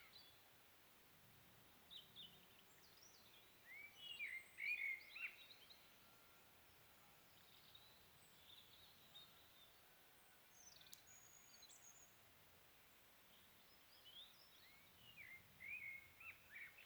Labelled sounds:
Common Blackbird (Turdus merula)